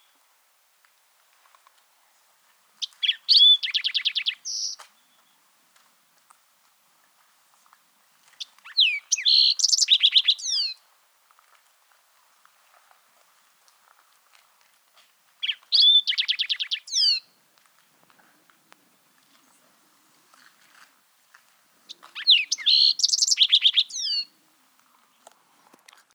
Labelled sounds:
Green-tailed Towhee (Pipilo chlorurus)
- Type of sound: song